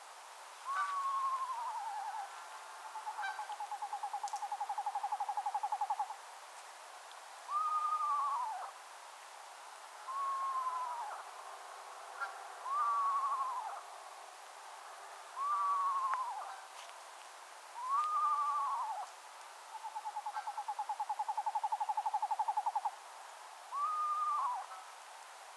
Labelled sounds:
Eastern Screech Owl (Megascops asio)
- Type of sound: song
- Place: Boulder, Boulder County, Colorado, United States
- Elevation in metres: 1600
- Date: 2015-10-18 06:43
- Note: An Eastern Screech-Owl near the limit of its range, giving both the "primary" and "secondary" songs